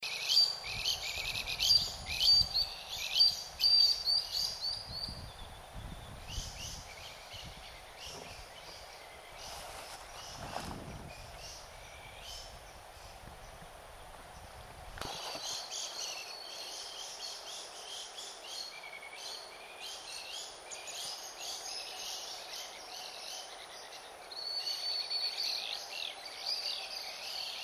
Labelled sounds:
Rufous Babbler (Argya subrufa)
- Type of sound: call
- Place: Pariyaram, Thrissur, Kerala, India
- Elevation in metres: 50
- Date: 2015-09-13 11:30